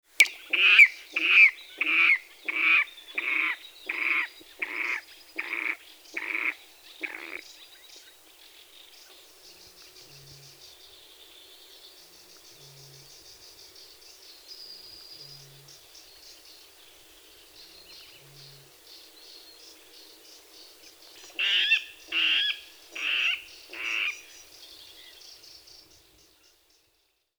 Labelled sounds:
Water Rail (Rallus aquaticus)
- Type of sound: call
- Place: Hornborgasjön, Västra Götalands län, Sweden
- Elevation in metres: 120
- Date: 1969-06-07 00:00